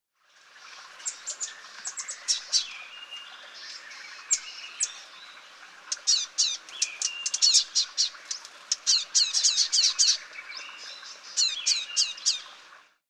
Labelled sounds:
Variable Sunbird (Cinnyris venustus)
- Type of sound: call
- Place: Mutinondo Wilderness area, Northern Province, Zambia
- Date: 2016-09-14 07:30